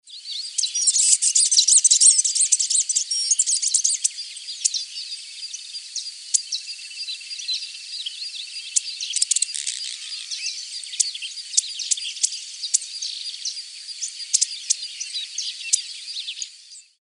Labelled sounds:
Cinereous Warbling Finch (Microspingus cinereus)
- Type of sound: song
- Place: Paraje Ecilda Paulier, San Jose, Uruguay
- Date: 2004-01-20